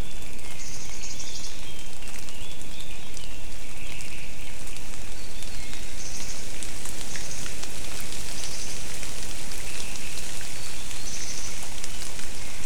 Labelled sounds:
Black-and-orange Flycatcher (Ficedula nigrorufa)
- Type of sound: call